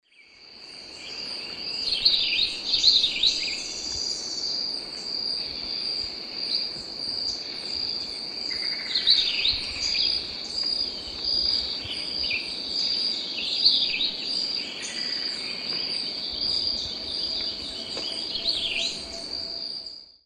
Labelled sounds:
Rufous-naped Greenlet (Pachysylvia semibrunnea)
- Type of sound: song, agitated song
- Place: Napo: 3 km NW Guagua Sumaco, Ecuador
- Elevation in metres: 1260
- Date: 1998-12-07